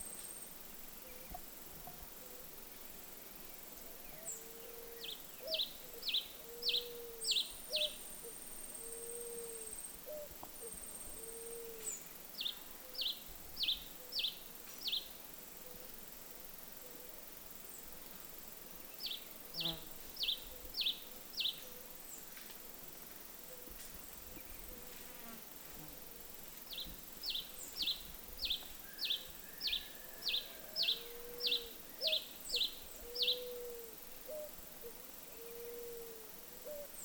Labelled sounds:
White-lined Tanager (Tachyphonus rufus)
- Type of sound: song